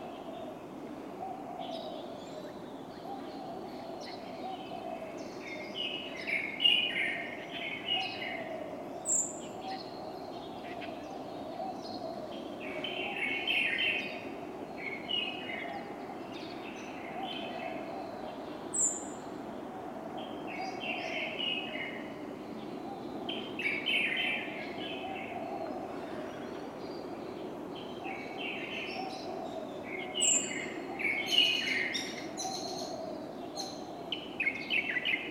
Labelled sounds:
Pale Thrush (Turdus pallidus)
- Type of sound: call